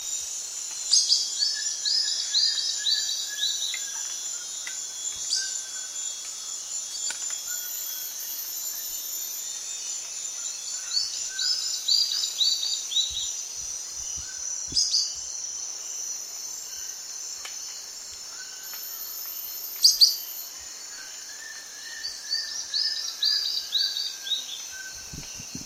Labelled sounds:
Spot-backed Antbird (Hylophylax naevius)
- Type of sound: song
- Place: Regina, Rivière de la Manaré, French Guiana
- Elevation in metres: 50
- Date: 2019-04-19 08:30